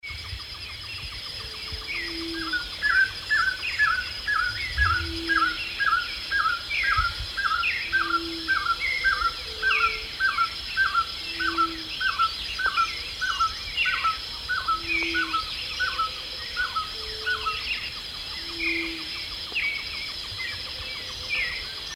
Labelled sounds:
Rufous-breasted Wood Quail (Odontophorus speciosus)
- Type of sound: song
- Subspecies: soderstromii
- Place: Zamora-Chinchipe: SE Zumba: turnoff to Chito on La Chonta - El Chorro road, Ecuador
- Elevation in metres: 1100
- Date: 2004-02-12 06:43
- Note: Covey. Dry forest